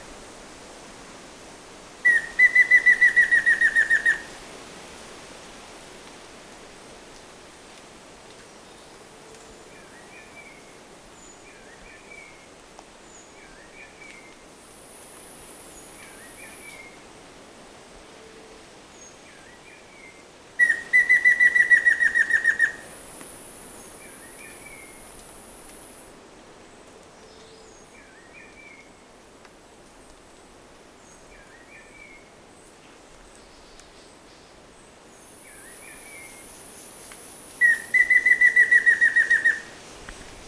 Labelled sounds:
Mayan Antthrush (Formicarius moniliger)
- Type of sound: song
- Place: Lamanai Archaeological Site, Orange Walk, Belize
- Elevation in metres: 30
- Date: 2023-07-16 16:00